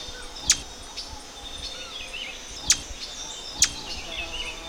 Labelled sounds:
Fiery Topaz (Topaza pyra)
- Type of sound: call
- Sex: female
- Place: Caracaraí, Roraima, Brazil
- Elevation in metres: 100
- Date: 2016-01-22 09:00